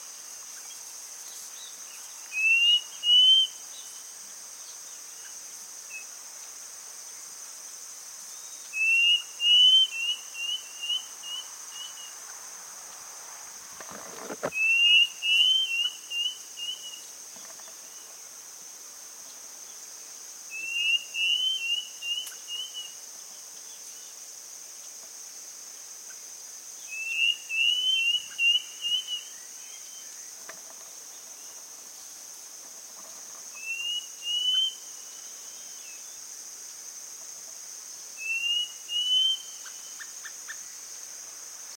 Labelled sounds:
Striped Cuckoo (Tapera naevia)
- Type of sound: song